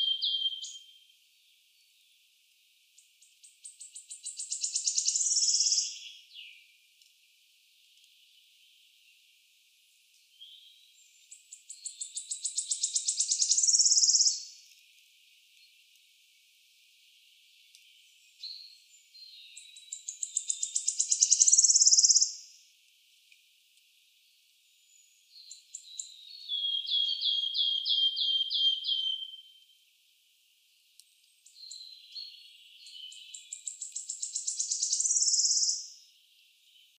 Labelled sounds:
Wood Warbler (Phylloscopus sibilatrix)